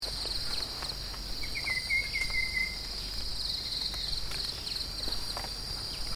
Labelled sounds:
Buff-chested Babbler (Cyanoderma ambiguum)
- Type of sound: song
- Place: Protection forest, first point count on forest edge, Laos university demostration forest, Vientiane Prefecture, Laos
- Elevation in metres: 240
- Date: 2018-11-08 06:30
- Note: same male as XC464776. But 6 minutes later